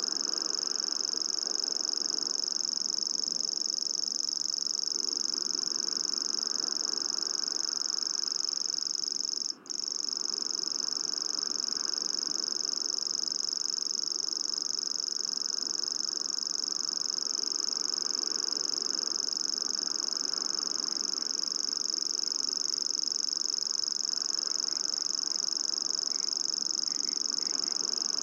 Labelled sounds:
Common Grasshopper Warbler (Locustella naevia)
- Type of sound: song